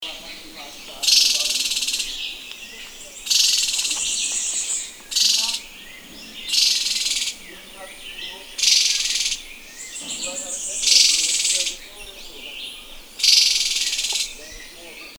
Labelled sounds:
Scalloped Antbird (Myrmoderus ruficauda)
- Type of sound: chamado
- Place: RPPN Pedra D'Anta, Lagoa dos Gatos-PE, Pernambuco, Brazil
- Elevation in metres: 595
- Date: 2017-01-13 08:50